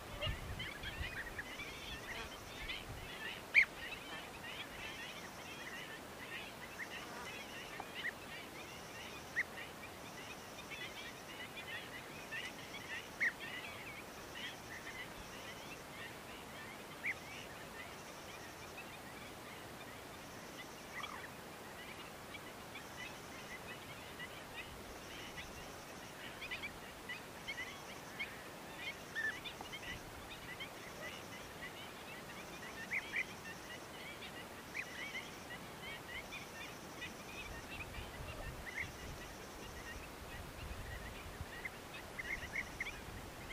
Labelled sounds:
European Bee-eater (Merops apiaster)